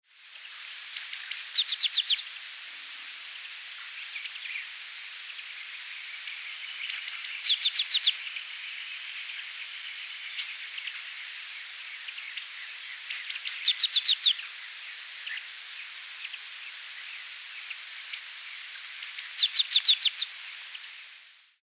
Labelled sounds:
Chaco Sparrow (Rhynchospiza strigiceps)
- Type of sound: song
- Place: Capilla del Monte, Cordoba, Argentina
- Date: 2004-11-30